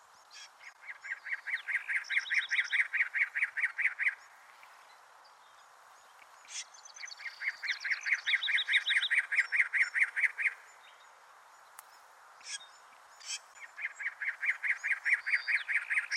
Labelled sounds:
Cactus Wren (Campylorhynchus brunneicapillus)
- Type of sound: song